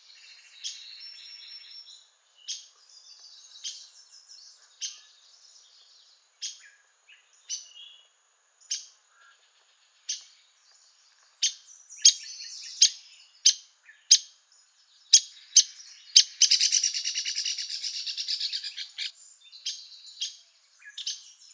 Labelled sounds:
Ladder-backed Woodpecker (Dryobates scalaris)
- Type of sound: call